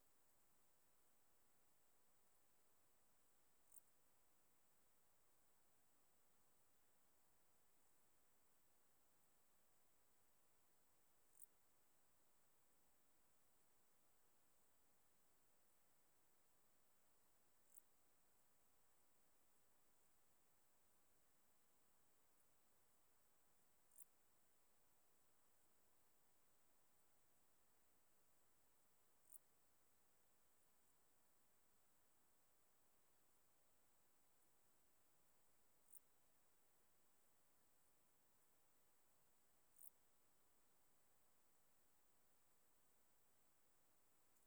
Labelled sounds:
Stal's Saddle Bush-cricket (Lluciapomaresius stalii)
- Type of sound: calling song
- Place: (Castilla y León: Avila) Campamento Valde(h)ascas 16 july 2019 loc 1, Spain
- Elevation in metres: 1480
- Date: 2019-07-16 14:30